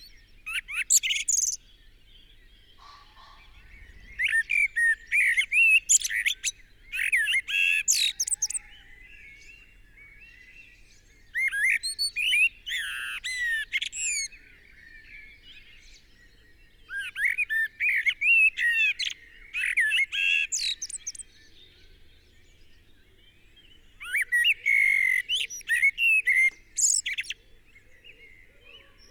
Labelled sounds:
Common Blackbird (Turdus merula)
- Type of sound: song